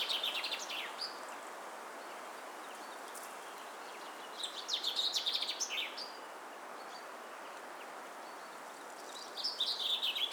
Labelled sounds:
Common Chaffinch (Fringilla coelebs)
- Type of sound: song